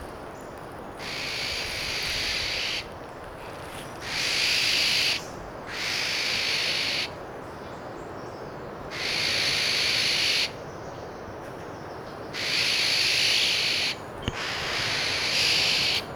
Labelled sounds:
Seychelles Magpie-Robin (Copsychus sechellarum)
- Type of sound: call
- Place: Cousin Island Special Reserve, Seychelles
- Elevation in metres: 20
- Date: 2022-01-23 10:30